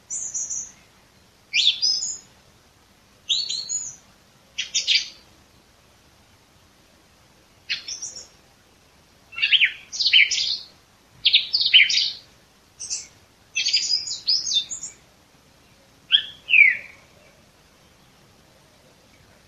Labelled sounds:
Song Thrush (Turdus philomelos)